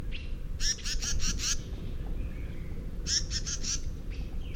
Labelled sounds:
Malagasy Paradise Flycatcher (Terpsiphone mutata)
- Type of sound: call
- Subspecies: comorensis
- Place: Oichili, Ngazidja, Comoros
- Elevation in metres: 1900
- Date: 2017-10-11 10:00